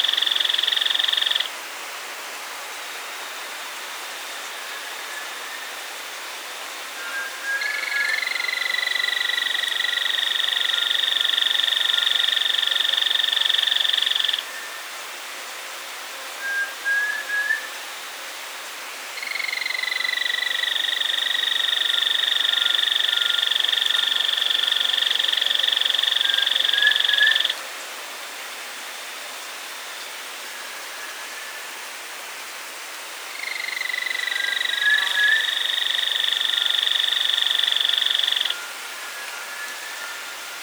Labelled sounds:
Trilling Tapaculo (Scytalopus parvirostris)
- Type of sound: song